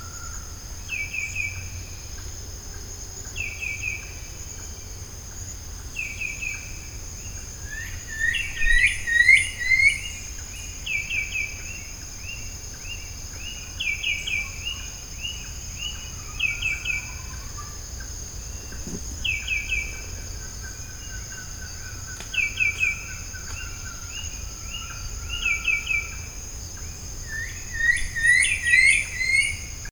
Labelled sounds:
Cocoa Woodcreeper (Xiphorhynchus susurrans)
- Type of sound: song